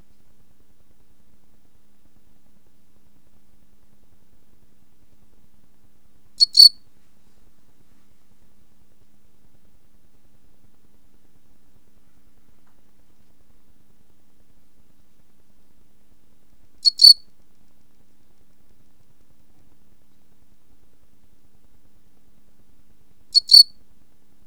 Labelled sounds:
Truljalia versicolor
- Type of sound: calling song